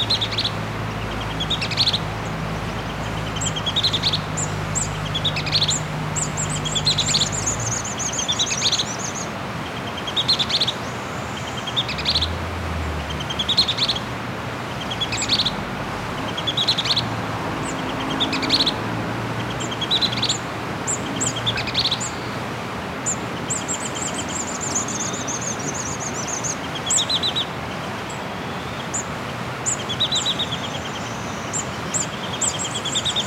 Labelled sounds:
Mouse-colored Tyrannulet (Phaeomyias murina)
- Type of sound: dawn song